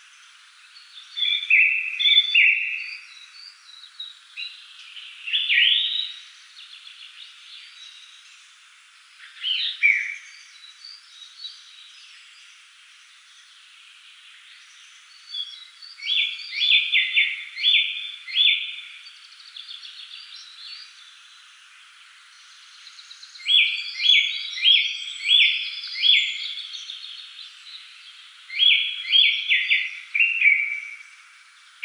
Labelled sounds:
Song Thrush (Turdus philomelos)